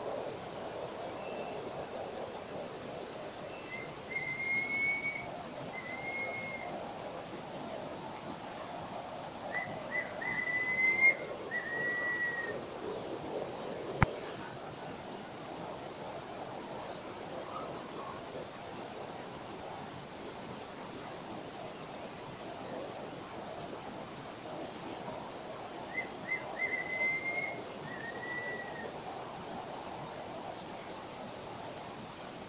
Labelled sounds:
Western Striolated Puffbird (Nystalus obamai)
- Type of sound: song